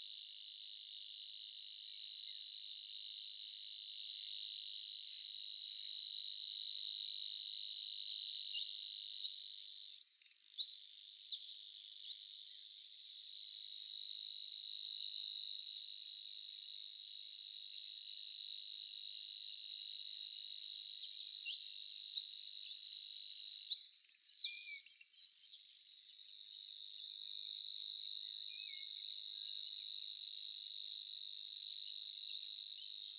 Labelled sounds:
Savi's Warbler (Locustella luscinioides)
- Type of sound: song